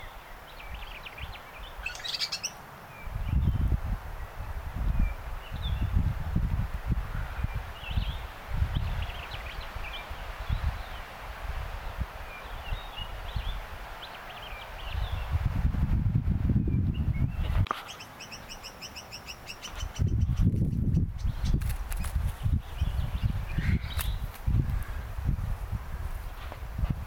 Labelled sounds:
Gurney's Sugarbird (Promerops gurneyi)
- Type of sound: call
- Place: Hwiti Mountain, Haernertsburg, Limpopo, South Africa
- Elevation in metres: 1800
- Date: 2018-11-18 09:30